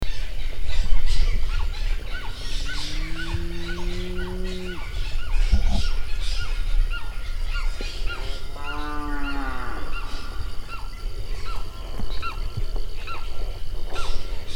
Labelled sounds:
Rufescent Tiger Heron (Tigrisoma lineatum)
- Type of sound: song
- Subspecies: marmoratum
- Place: Estancia La Fidelidad, Argentina
- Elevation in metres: 140
- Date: 2014-08-19 07:00